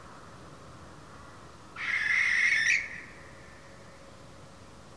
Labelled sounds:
Western Barn Owl (Tyto alba)
- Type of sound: nocturnal flight call
- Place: Hachmühlen, Niedersachsen, Germany
- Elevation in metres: 110
- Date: 2021-04-04 01:04
- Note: perennial screech